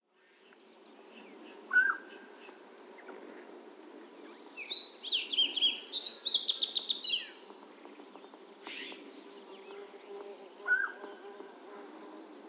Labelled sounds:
Mountain Quail (Oreortyx pictus)
- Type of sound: call
- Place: Antelope Valley Road, Tahoe National Forest (near Loyalton), Sierra, California, United States
- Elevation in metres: 1600
- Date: 2013-06-13 07:57